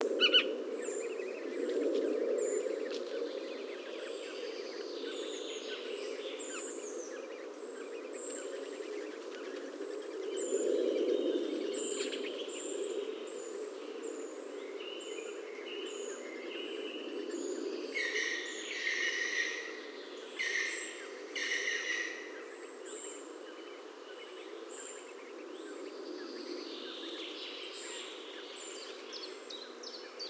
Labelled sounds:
Eurasian Golden Oriole (Oriolus oriolus)
- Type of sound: begging call, call
- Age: adult, juvenile
- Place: Saint-Rémy-lès-Chevreuse, Yvelines, Île-de-France, France
- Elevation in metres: 160
- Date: 2016-07-17 07:30
- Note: Flying and dependant juvenile(s?) with adult